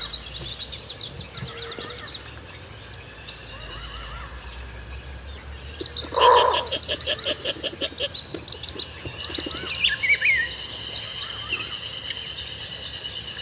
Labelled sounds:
Least Bittern (Ixobrychus exilis)
- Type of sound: song
- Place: El Guayabo, Piedras, Tolima, Colombia
- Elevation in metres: 600
- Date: 2020-12-13 8:15